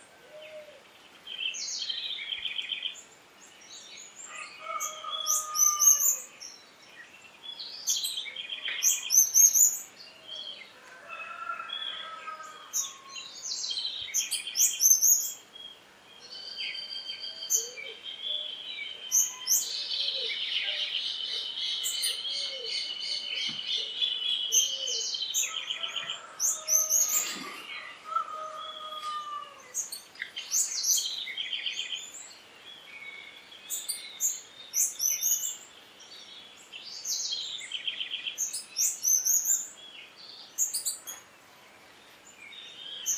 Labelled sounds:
Crowned Slaty Flycatcher (Griseotyrannus aurantioatrocristatus)
- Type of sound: song